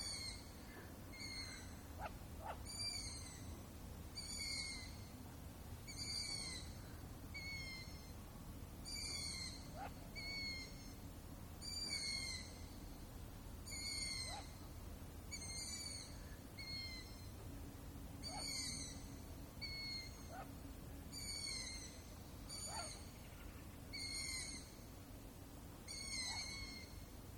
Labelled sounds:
Long-eared Owl (Asio otus)
- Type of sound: begging call